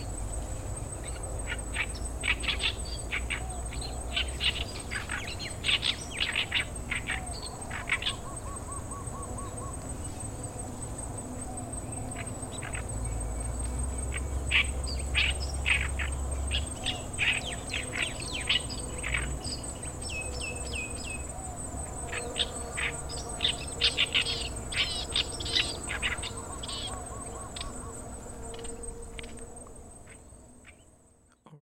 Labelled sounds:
Oriental Reed Warbler (Acrocephalus orientalis)
- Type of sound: song